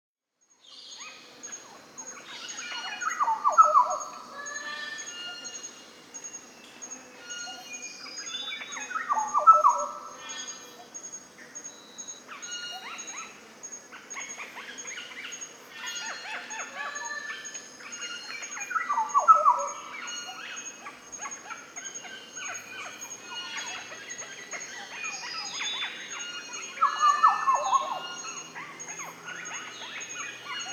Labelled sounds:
Brown Oriole (Oriolus szalayi)
- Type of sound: song, subsong
- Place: near Marandan Weser, Batanta, Indonesia
- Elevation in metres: 30
- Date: 2019-08-24 08:00
- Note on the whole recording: Typical song along with chattering